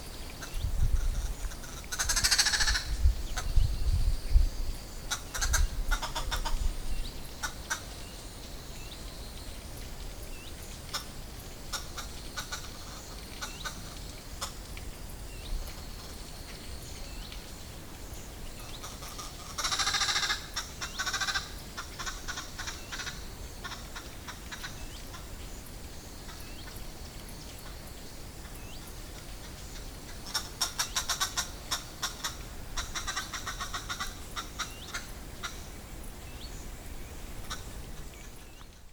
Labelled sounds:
Green Wood Hoopoe (Phoeniculus purpureus)
- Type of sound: call
- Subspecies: angolensis
- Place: Simonga, Livingstone, Southern, Zambia
- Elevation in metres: 900
- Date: 2013-03-06 15:00
- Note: Adults close to breeding site